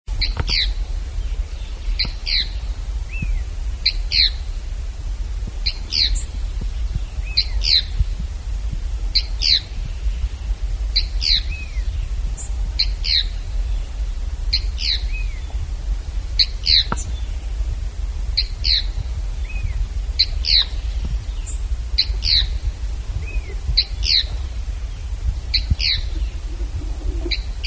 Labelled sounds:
White-browed Tapaculo (Scytalopus superciliaris)
- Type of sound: song
- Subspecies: ambatensis
- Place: Catamarca: 680 m SSW La Silleta, Argentina
- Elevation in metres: 2100
- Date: 2022-11-26 06:09